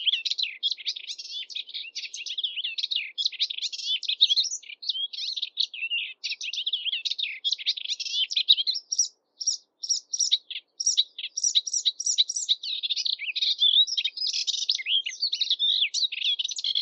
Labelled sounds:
Melodious Warbler (Hippolais polyglotta)
- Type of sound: song